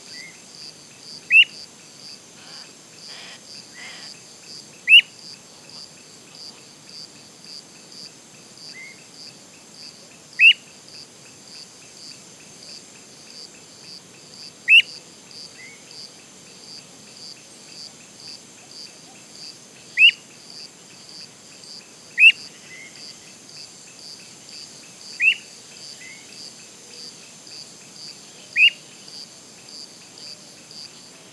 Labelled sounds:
Streamer-tailed Tyrant (Gubernetes yetapa)
- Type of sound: call
- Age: adult, uncertain
- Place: Inajá, State of Paraná, Brazil
- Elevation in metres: 280
- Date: 2021-10-18 09:00